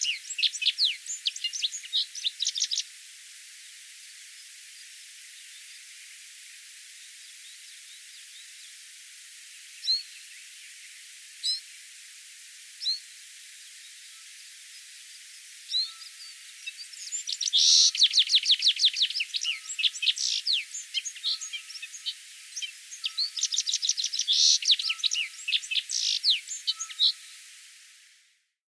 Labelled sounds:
Citril Finch (Carduelis citrinella)